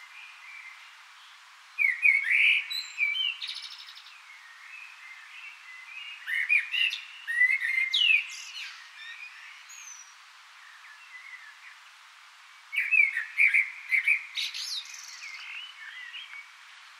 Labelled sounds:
Common Blackbird (Turdus merula)
- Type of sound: song